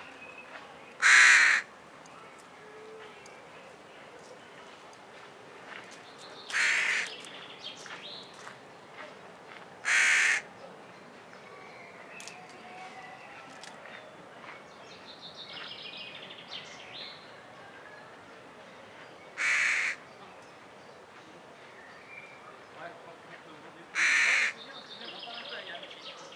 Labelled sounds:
Carrion Crow (Corvus corone)
- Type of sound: begging call